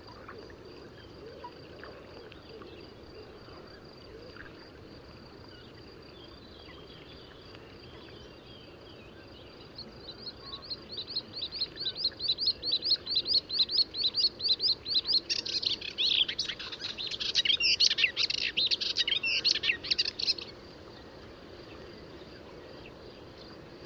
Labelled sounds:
Melodious Warbler (Hippolais polyglotta)
- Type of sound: song